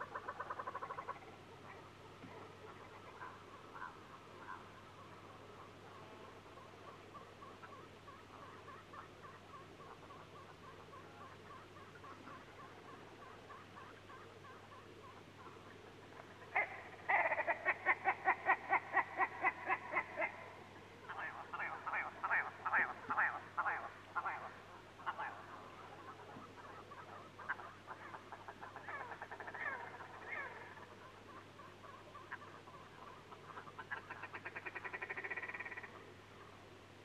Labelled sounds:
Willow Ptarmigan (Lagopus lagopus)